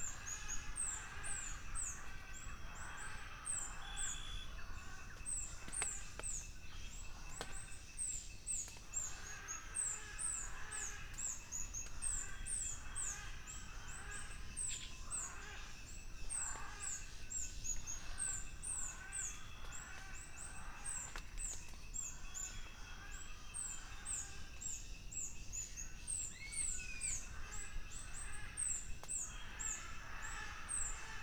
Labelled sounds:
Reddish Hermit (Phaethornis ruber)
- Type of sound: song